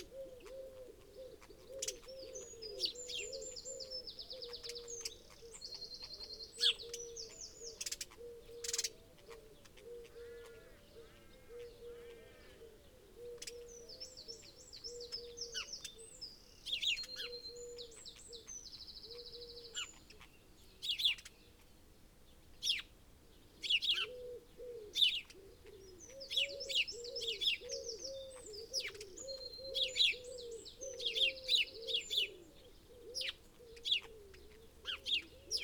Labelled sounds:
House Sparrow (Passer domesticus)
- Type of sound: call